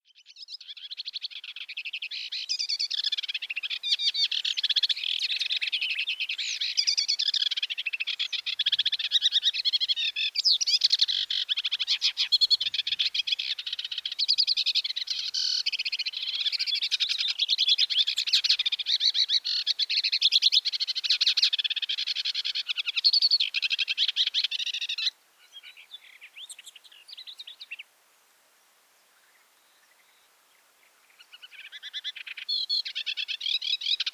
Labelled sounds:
Sykes's Warbler (Iduna rama)
- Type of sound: song
- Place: Topar lakes, Almaty province, Kazakhstan
- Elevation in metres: 360
- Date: 2011-05-11 07:30